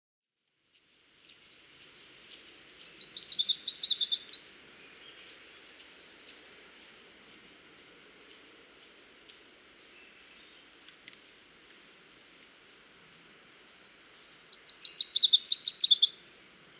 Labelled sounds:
Myrtle Warbler (Setophaga coronata)
- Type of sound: song
- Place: Denali entrance trails, Denali, Alaska, United States
- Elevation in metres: 550
- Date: 2016-06-06 16:30